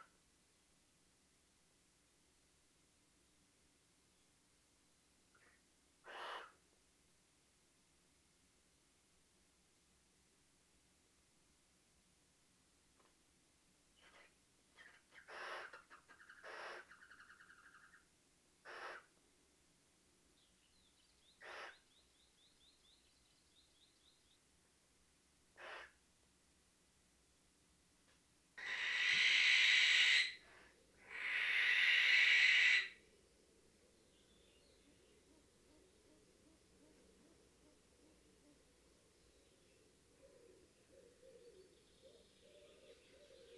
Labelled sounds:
Western Barn Owl (Tyto alba)